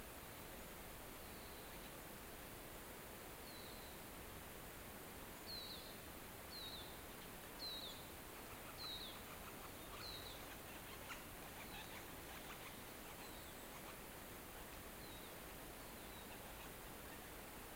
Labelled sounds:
Eurasian Siskin (Spinus spinus)
- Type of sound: flight call
- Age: adult
- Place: Dubrava, Brescki rajon, Brest Region, Belarus
- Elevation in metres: 160
- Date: 2021-09-26 07:33
- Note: It's a Eurasian Siskin I think